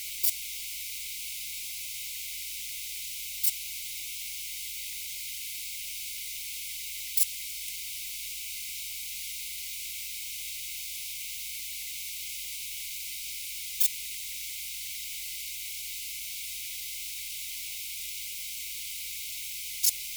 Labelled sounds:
Maquis Bush-cricket (Rhacocleis silvestrii)
- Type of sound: calling song